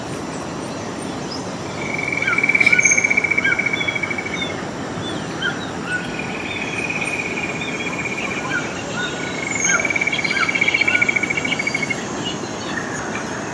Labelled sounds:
Spot-backed Antwren (Herpsilochmus dorsimaculatus)
- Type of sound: song
- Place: Manaus, Amazonas, Brazil
- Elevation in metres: 110
- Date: 2019-07-30 8:17